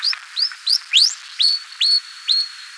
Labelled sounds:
Wailing Cisticola (Cisticola lais)
- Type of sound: call
- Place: City of Matlosana, Southern DC, North West, South Africa
- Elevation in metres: 1500
- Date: 2019-09-11 08:00